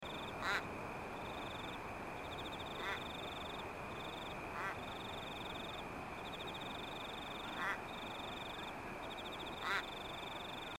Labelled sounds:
Little Raven (Corvus mellori)
- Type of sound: call
- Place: Port Fairy, Victoria, Australia
- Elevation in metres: 10
- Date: 2016-04-03 18:00
- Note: Several birds calling from a tree at dusk